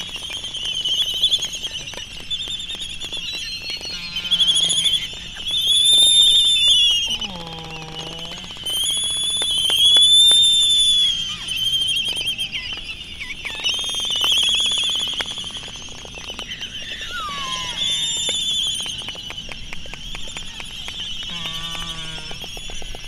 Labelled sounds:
Laysan Albatross (Phoebastria immutabilis)